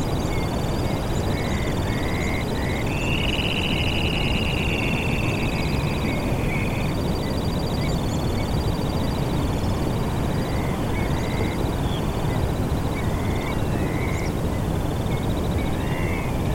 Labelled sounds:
Temminck's Stint (Calidris temminckii)
- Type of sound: song